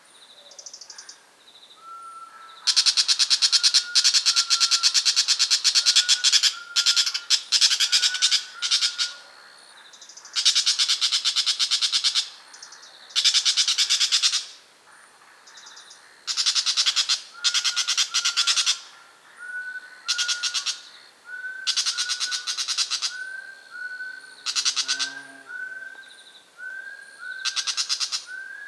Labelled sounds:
Grey-backed Shrike (Lanius tephronotus)
- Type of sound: call